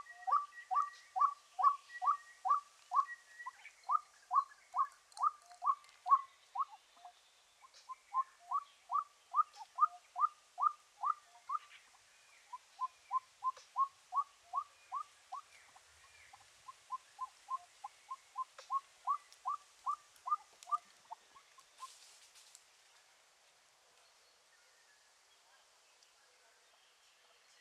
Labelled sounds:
White-breasted Waterhen (Amaurornis phoenicurus)
- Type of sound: song